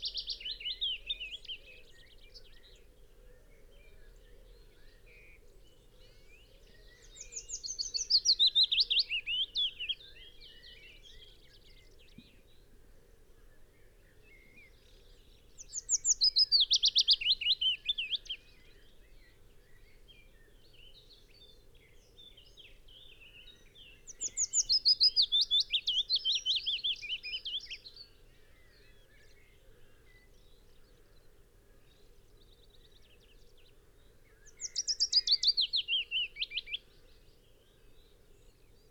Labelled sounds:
Willow Warbler (Phylloscopus trochilus)
- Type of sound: song